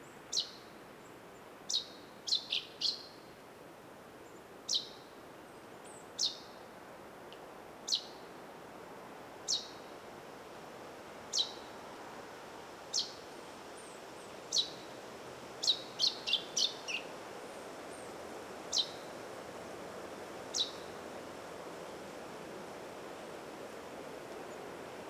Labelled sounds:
Common Chaffinch (Fringilla coelebs)